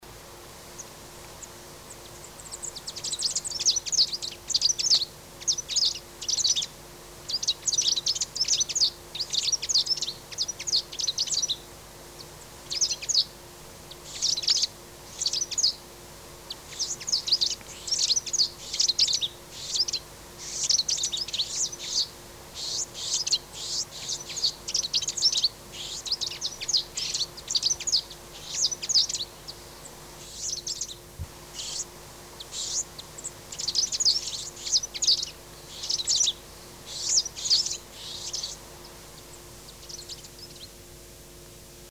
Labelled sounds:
Giant Conebill (Conirostrum binghami)
- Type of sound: begging call, song
- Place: Cusco: Abra Malaga (Polylepis woodland), Peru
- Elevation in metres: 4250
- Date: 1983-12-02